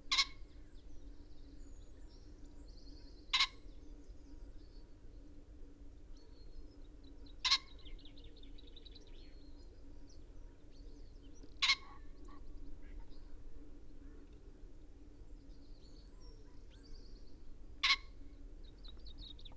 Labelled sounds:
Common Pheasant (Phasianus colchicus)
- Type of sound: call